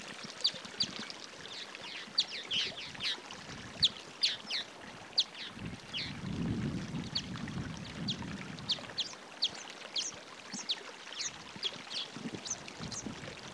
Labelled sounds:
South African Cliff Swallow (Petrochelidon spilodera)
- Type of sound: call
- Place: Plaatjiesfontein, east of Bloemfontein, Bloemfontein, Free State, South Africa
- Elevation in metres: 1400
- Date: 2022-09-02 09:30